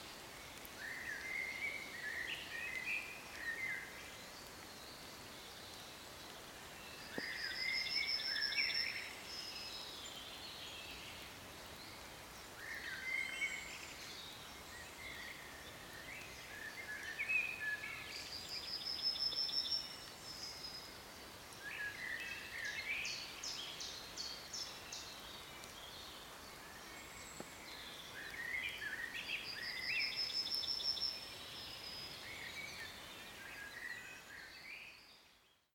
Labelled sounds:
Yellowhammer (Emberiza citrinella)
- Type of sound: song